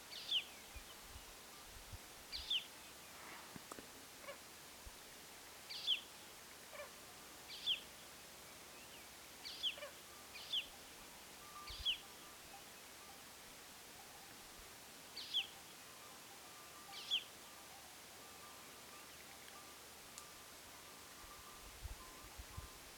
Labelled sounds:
Bronzy Sunbird (Nectarinia kilimensis)
- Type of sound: call
- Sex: male
- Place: Nyanga, Manicaland, Zimbabwe
- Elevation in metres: 2300
- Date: 2015-05-19 16:00
- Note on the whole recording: Calls given by a feeding male